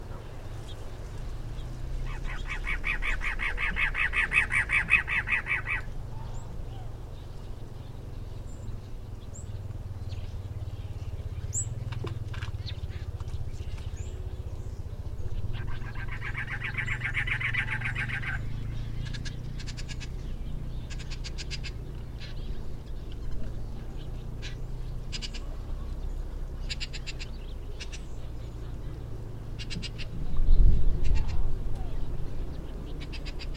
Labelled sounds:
Cactus Wren (Campylorhynchus brunneicapillus)
- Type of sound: song
- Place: San Miguel de Allende, Jardin Botanico, Mexico
- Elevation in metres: 1900
- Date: 2015-11-08 10:00
- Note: wildtronics. typical song, western movies song